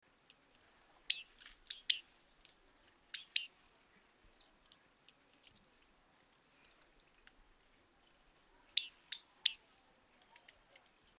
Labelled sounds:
Baglafecht Weaver (Ploceus baglafecht)
- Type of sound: call
- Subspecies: baglafecht
- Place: Portuguese Bridge, Debre Libanos, Ethiopia
- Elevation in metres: 3100
- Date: 2014-12-19 13:30
- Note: calls from one of a small flock of this species moving high in eucalyptus trees surrounded by disturbed dry scrub